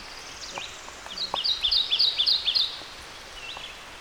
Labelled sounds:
Kentucky Warbler (Geothlypis formosa)
- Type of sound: song
- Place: Shawnee State Forest, Scioto County, Ohio, United States
- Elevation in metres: 180
- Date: 2018-05-05 08:30